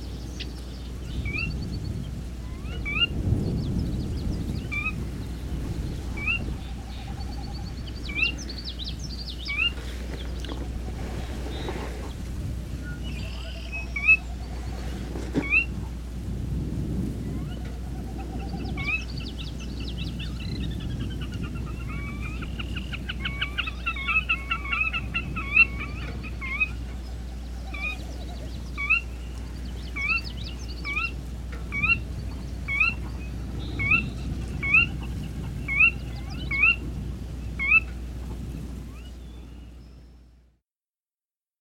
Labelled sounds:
Sora (Porzana carolina)